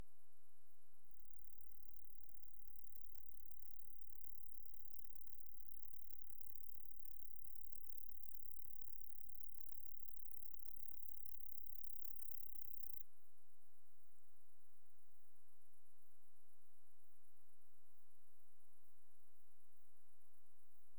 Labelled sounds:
Roesel’s Bush-cricket (Roeseliana roeselii)
- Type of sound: calling song
- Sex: male
- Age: adult
- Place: Vaals, Vijlen, Netherlands
- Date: 2023-09-02 22:20